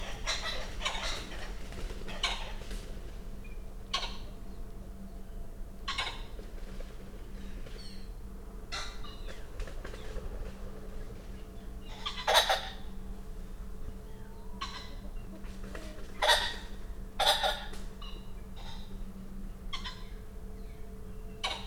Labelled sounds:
Common Pheasant (Phasianus colchicus)
- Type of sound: call, flight call, wing beats
- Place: Ryedale District (near West Lutton), North Yorkshire, England, United Kingdom
- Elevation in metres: 100
- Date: 2017-11-04 17:02